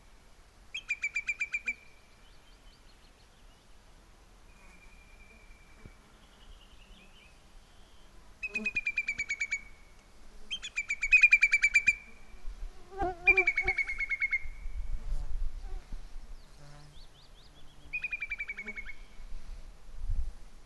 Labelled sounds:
Eurasian Whimbrel (Numenius phaeopus)